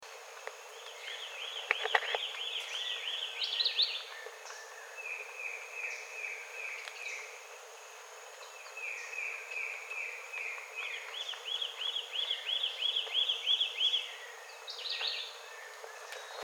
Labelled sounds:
Lemon-chested Greenlet (Hylophilus thoracicus)
- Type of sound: song
- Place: Sistemas de Trilhas do PPBio, Parque Nacional do Viruá, Caracaraí, Roraima, Brazil
- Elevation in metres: 80
- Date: 2014-03-10 07:00